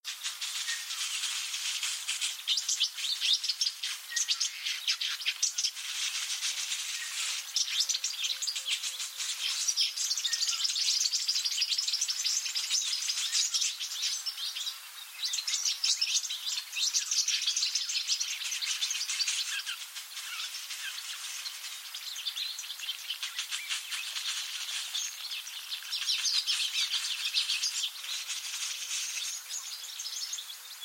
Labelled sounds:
Southern Red Bishop (Euplectes orix)
- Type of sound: song
- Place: Grahamstown, Western District, Eastern Cape, South Africa
- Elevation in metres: 600
- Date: 2015-12-26 11:00
- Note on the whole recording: A male bishop doing the sizzling song while perched in a low tree near the reeds where they were breeding on the edge of a dam